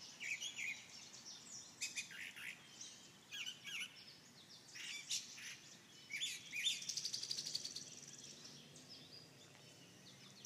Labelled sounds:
Brown Thrasher (Toxostoma rufum)
- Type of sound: song